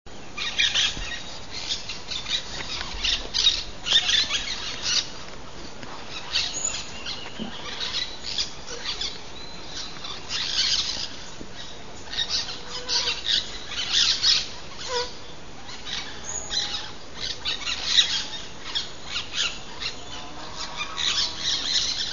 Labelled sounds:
Olive-throated Parakeet (Eupsittula nana)
- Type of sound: song
- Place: Alamikangban, La Mosquitia, RAAN, Nicaragua
- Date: 2002-09-11